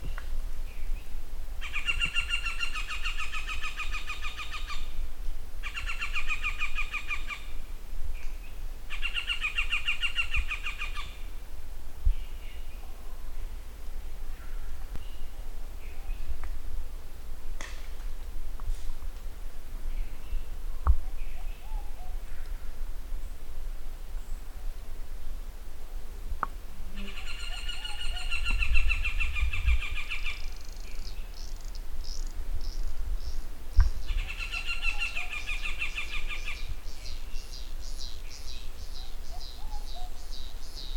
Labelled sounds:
Yellow-tufted Woodpecker (Melanerpes cruentatus)
- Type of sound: song
- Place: Cláudia, State of Mato Grosso, Brazil
- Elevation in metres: 340
- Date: 2021-10-08 10:30